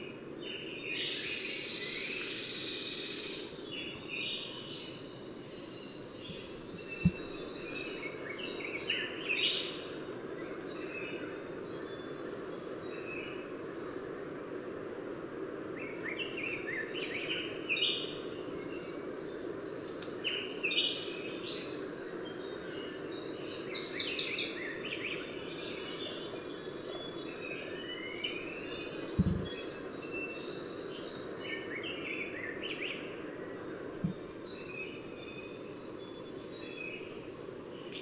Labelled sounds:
Hairy Woodpecker (Leuconotopicus villosus)
- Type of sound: call